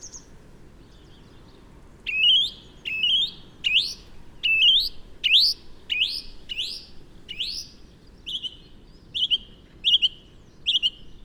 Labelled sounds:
Song Thrush (Turdus philomelos)
- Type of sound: song
- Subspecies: clarkei
- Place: Ryedale District (near Helperthorpe), North Yorkshire, England, United Kingdom
- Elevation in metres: 80
- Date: 2023-03-25 06:02